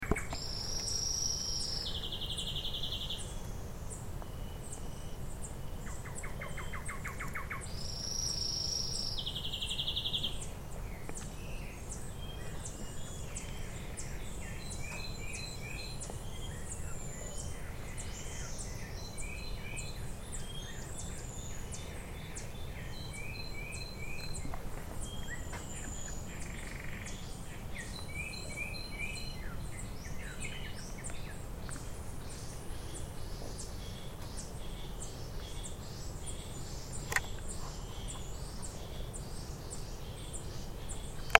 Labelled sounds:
Sepia-brown Wren (Cinnycerthia olivascens)
- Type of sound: song
- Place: La Sofia road, Sucumbios, Ecuador
- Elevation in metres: 2440
- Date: 2012-01-17 06:50